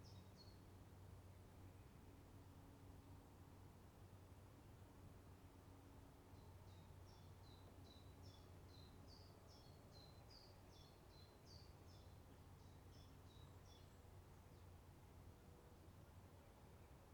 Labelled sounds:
Common Chiffchaff (Phylloscopus collybita)